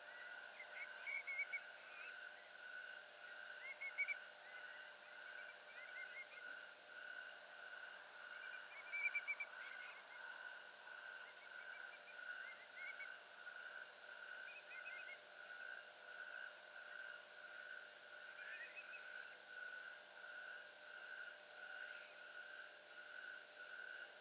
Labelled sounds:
Eurasian Whimbrel (Numenius phaeopus)